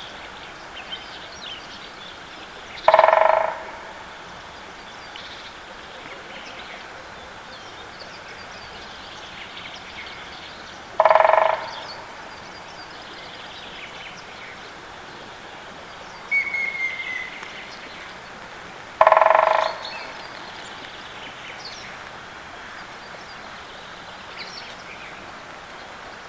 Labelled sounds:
White-backed Woodpecker (Dendrocopos leucotos)
- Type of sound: drumming